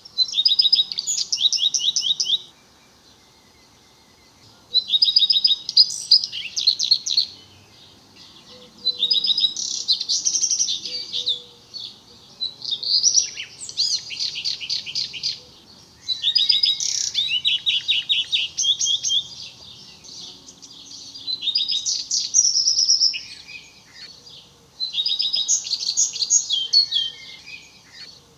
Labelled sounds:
Common Redstart (Phoenicurus phoenicurus)